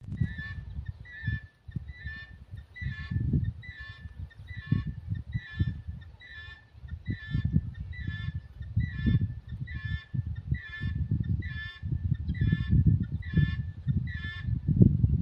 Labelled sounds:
Helmeted Guineafowl (Numida meleagris)
- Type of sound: song
- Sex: male
- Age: adult
- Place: Ndutu, Tanzania
- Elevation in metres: 1600
- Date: 2023-01-28 16:57